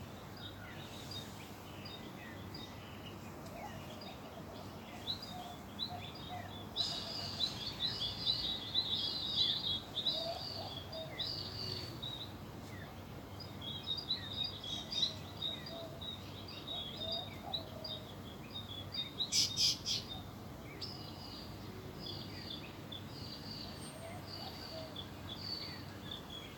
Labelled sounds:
Chestnut-breasted Mannikin (Lonchura castaneothorax)
- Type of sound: song
- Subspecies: castaneothorax
- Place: Nightcliff, Darwin Municipality, Northern Territory, Australia
- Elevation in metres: 10
- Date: 2021-11-23 06:50